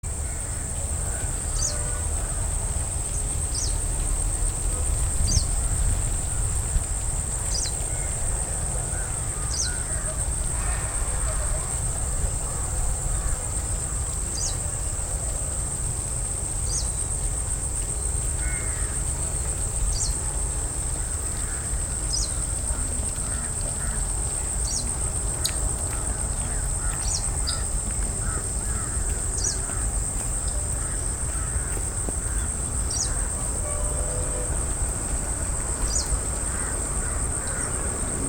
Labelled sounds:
Greenish Warbler (Phylloscopus trochiloides)
- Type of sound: call
- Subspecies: viridanus
- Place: Bardez (near Calangute), North Goa, Goa, India
- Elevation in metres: 10
- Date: 2014-11-26 10:30